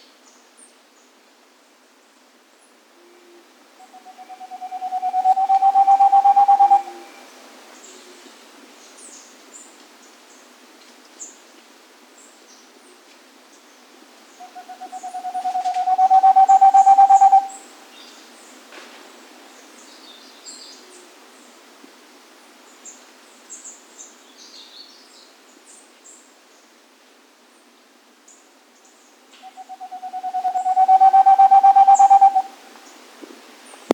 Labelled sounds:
Moustached Antpitta (Grallaria alleni)
- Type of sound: song